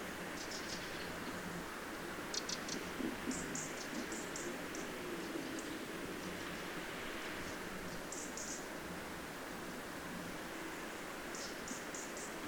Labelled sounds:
Ring Ouzel (Turdus torquatus)
- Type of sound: call